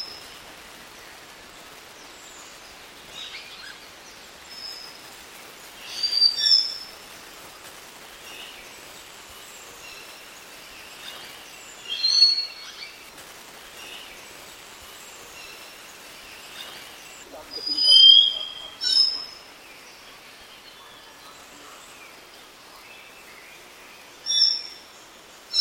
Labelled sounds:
Southern Hill Myna (Gracula indica)
- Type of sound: song